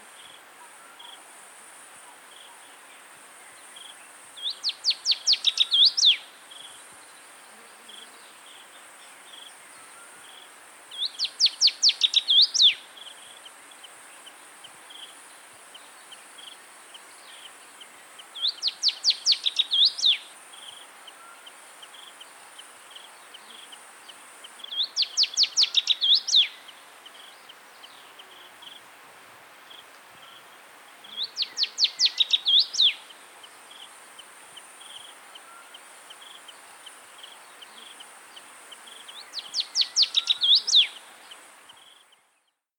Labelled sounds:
Striped Pipit (Anthus lineiventris)
- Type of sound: song